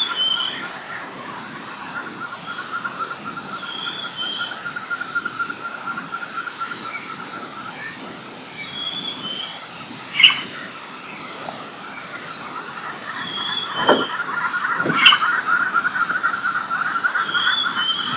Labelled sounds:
Grey Tit-Flycatcher (Myioparus plumbeus)
- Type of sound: song